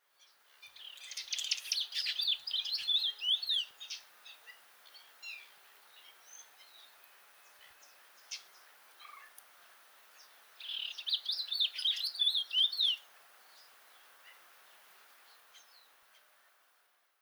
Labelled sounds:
Northern Crombec (Sylvietta brachyura)
- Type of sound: song
- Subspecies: brachyura
- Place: Technopôle, Dakar, Senegal
- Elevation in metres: 0
- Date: 2017-04-04 10:30
- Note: Singing twice in this cut